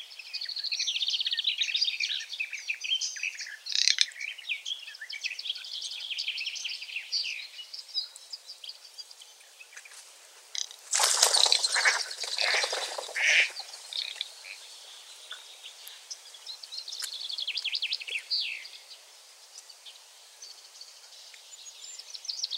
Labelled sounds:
Garganey (Spatula querquedula)
- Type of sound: call